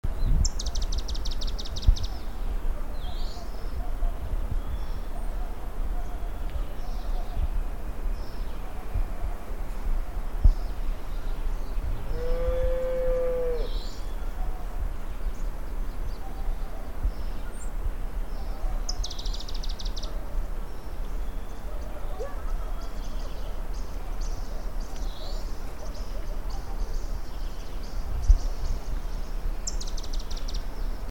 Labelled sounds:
Piura Chat-Tyrant (Ochthoeca piurae)
- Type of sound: song
- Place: road to Incahuasi above Moyan, Ferrenafe, Lambayeque, Peru
- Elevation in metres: 2000
- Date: 2006-02-12 8:00